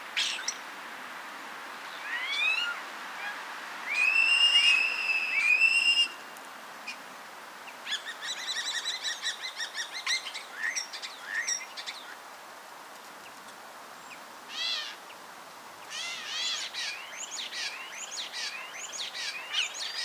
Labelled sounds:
Common Starling (Sturnus vulgaris)